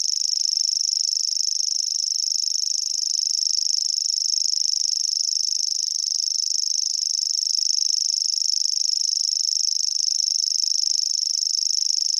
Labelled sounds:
Common Grasshopper Warbler (Locustella naevia)
- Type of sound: song